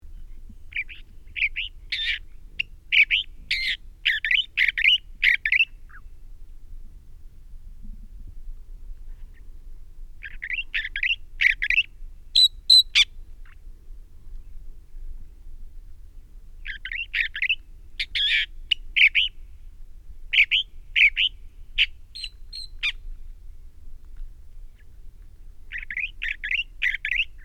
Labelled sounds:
California Thrasher (Toxostoma redivivum)
- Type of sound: song
- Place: Happy Canyon Road, Santa Barbara Co., California, United States
- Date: 2009-01-05 08:45